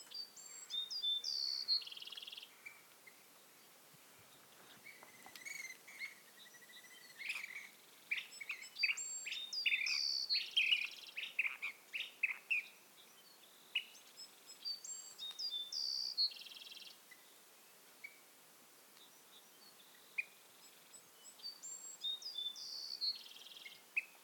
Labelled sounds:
Ash-throated Flycatcher (Myiarchus cinerascens)
- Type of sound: call